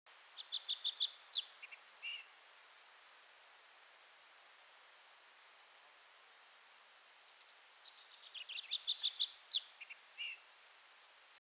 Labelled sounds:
Little Bunting (Emberiza pusilla)
- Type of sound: song
- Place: Boden Municipality, Norrbottens län, Sweden
- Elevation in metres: 20
- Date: 2020-06-24 07:45